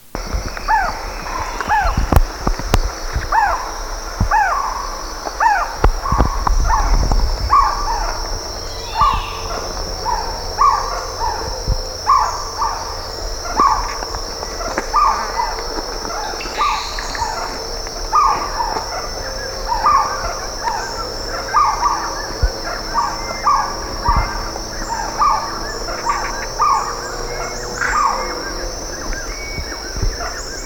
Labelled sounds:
Glittering Kingfisher (Caridonax fulgidus)
- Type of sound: song
- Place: Flores, Raren, Indonesia
- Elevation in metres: 450
- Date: 1997-08-09